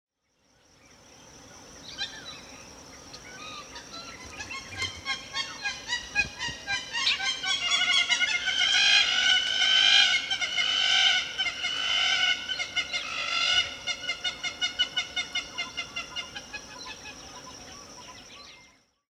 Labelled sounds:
Hamerkop (Scopus umbretta)
- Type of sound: call
- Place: Kafue National Park, Zambia
- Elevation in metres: 1100
- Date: 2023-08-27 07:30